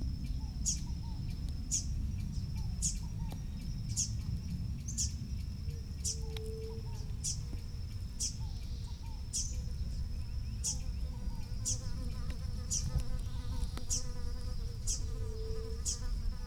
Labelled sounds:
Yellow-bellied Seedeater (Sporophila nigricollis)
- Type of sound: song